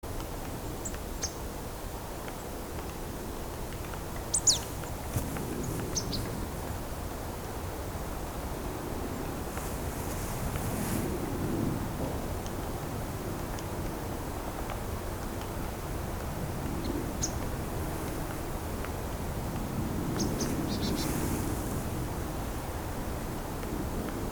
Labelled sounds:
Marsh Tit (Poecile palustris)
- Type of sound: call
- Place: Urzhumka, Zvenigovsky District, Mari El Republic, Russian Federation
- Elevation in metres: 60
- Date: 2014-02-15 11:30